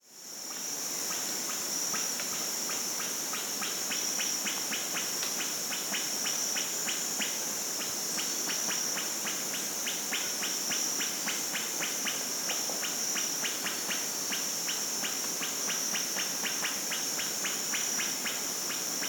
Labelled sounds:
Black Curassow (Crax alector)
- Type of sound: call
- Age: adult
- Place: Porto Alegre camp -- Biological Dynamics of Forest Fragments Project, Brazil
- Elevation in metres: 150
- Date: 2018-07-19 07:13